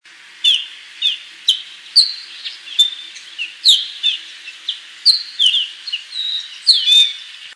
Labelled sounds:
Greyish Baywing (Agelaioides badius)
- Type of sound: song
- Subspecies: bolivianus
- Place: Cochabamba, Cercado, Departamento de Cochabamba, Bolivia
- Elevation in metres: 2600
- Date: 2000-09-22 11:00
- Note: Songs, mostly from one individual